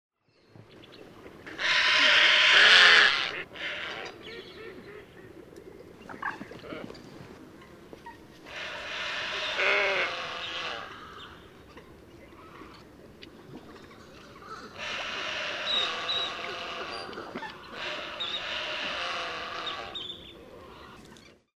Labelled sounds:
Intermediate Egret (Ardea intermedia)
- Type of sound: call
- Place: Keoladeo National Park, Bharatpur, Rajasthan, India
- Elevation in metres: 170
- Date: 2019-02-19 11:00
- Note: Also shorter calls of Little Egret mixed in (these identifiable by the lower-pitched more nasal and less grating sound, visible on sonogram as less evenly distributed noise over the entire frequency range)